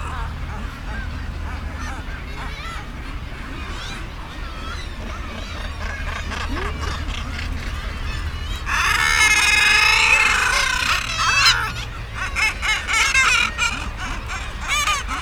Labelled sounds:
Common Murre (Uria aalge)
- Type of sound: call